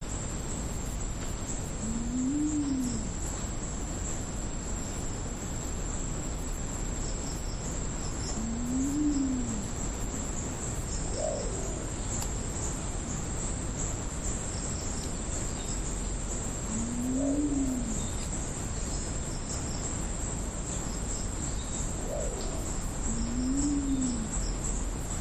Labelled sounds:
Nicobar Imperial Pigeon (Ducula nicobarica)
- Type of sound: call, song
- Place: Nicobar, Andaman and Nicobar Islands, India
- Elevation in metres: 50
- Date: 2020-02-21 17:00
- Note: automatic recording, no editing